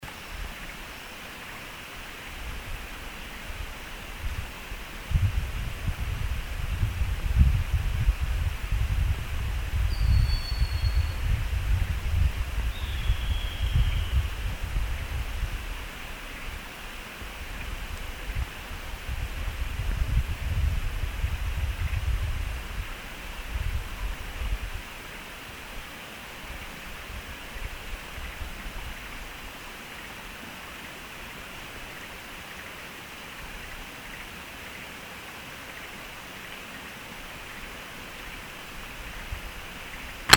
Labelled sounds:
Broad-winged Hawk (Buteo platypterus)
- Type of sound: song
- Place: Colombia San Luis de Gaceno_Cuchilla de San Agustin, Colombia
- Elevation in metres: 1600
- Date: 2010-11-11 09:00